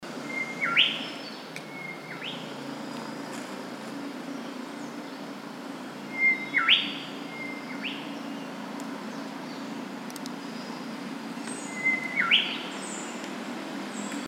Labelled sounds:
Sulphur-vented Whistler (Pachycephala sulfuriventer)
- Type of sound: song
- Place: Sulawesi, Lore Lindu, Danau Tambing, Indonesia
- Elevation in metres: 1700
- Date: 2014-08-12 09:07